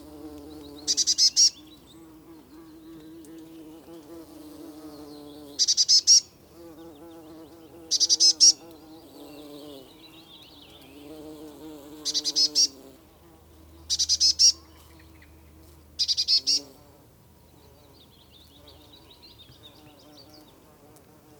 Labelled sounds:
Eurasian Blue Tit (Cyanistes caeruleus)
- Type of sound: song